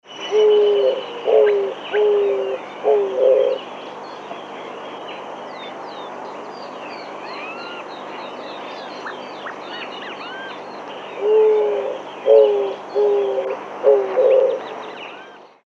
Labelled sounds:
Eared Dove (Zenaida auriculata)
- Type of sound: song
- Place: El Relincho, Ecilda Paulier, San Jose, Uruguay
- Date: 2004-01-20